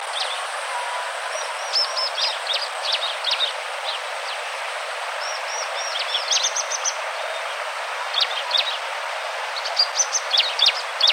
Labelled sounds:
Bar-winged Prinia (Prinia familiaris)
- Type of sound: song
- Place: Java, near Cibodas NP, Indonesia
- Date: 1998-07-26
- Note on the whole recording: Previously published on AVoCet as AV5541. Certainty: 100%. ID determined by: not specifically indicated; recordist normally sees birds recorded and indicates if any question; similar to XC cuts. GPS: estimate from Google Earth. Habitat: in the edge of the golf course in exotic vegetation